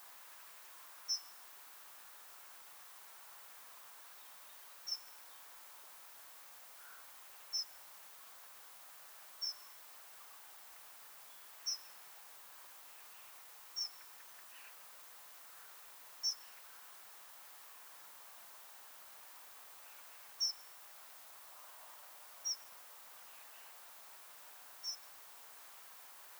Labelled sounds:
Dunnock (Prunella modularis)
- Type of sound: call
- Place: Arrondissement de Montbard (near Obtrée), Côte-d'Or, Bourgogne-Franche-Comté, France
- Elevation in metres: 200
- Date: 2023-11-11 16:00